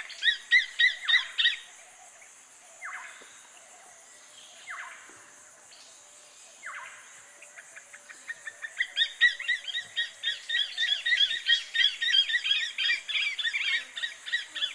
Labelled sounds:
Fine-spotted Woodpecker (Campethera punctuligera)
- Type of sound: call